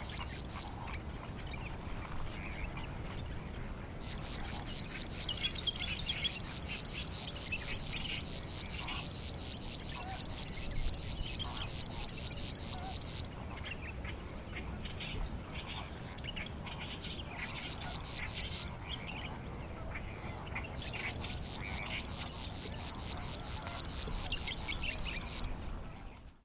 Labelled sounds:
Delicate Prinia (Prinia lepida)
- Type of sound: song